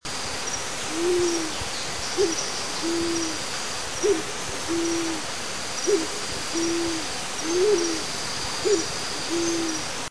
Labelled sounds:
Scaled Pigeon (Patagioenas speciosa)
- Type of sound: song
- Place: Mapane, Suriname
- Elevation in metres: 20
- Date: 1984-03-09